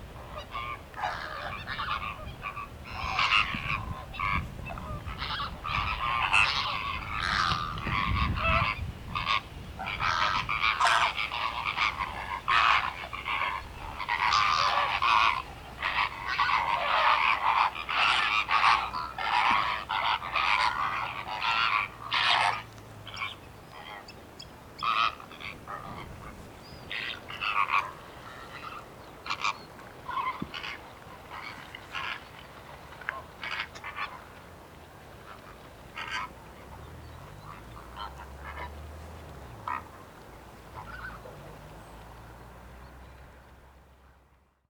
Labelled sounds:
Greater Flamingo (Phoenicopterus roseus)
- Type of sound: flight call